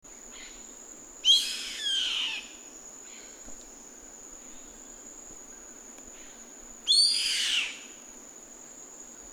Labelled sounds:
Yellow-headed Caracara (Milvago chimachima)
- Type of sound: song
- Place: Sucupira - Santa Cruz Cabrália, Bahia, Brazil
- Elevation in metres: 80
- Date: 2015-09-26 07:00